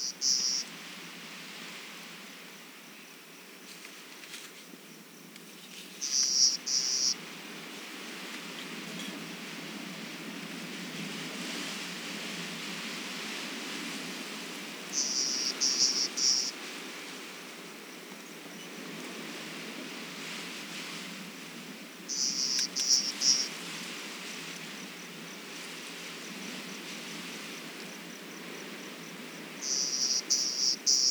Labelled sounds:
Clay-colored Sparrow (Spizella pallida)
- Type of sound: song